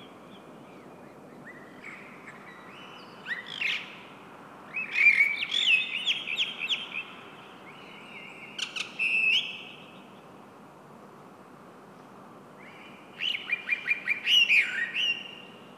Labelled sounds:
Chinese Blackbird (Turdus mandarinus)